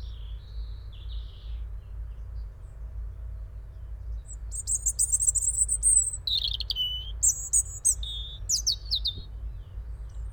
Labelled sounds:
European Robin (Erithacus rubecula)
- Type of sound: song